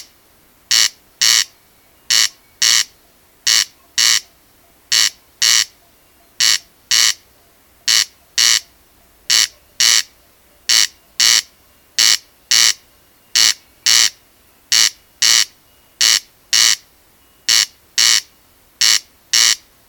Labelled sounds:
Corn Crake (Crex crex)
- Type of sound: song